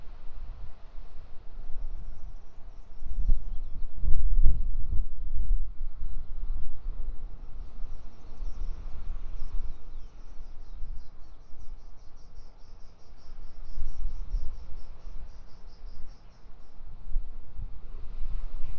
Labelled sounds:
Cyprus Wheatear (Oenanthe cypriaca)
- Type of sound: song
- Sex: male
- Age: adult
- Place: Peyia, Paphos, Cyprus
- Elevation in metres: 10
- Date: 2023-04-02 18:00